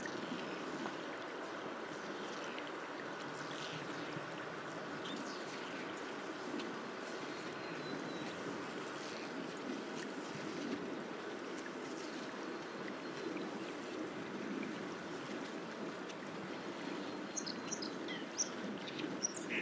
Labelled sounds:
White-throated Dipper (Cinclus cinclus)
- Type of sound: song